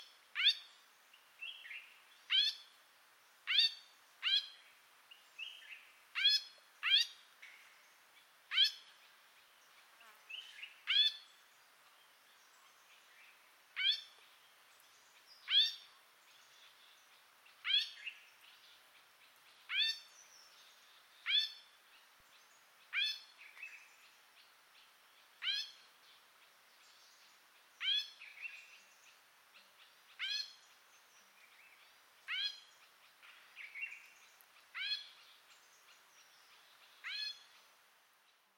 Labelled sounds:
Grey-backed Camaroptera (Camaroptera brevicaudata)
- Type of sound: call
- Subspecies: aschani
- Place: Maruri, Nairobi, Kenya
- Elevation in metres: 1600
- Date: 2015-12-06 09:30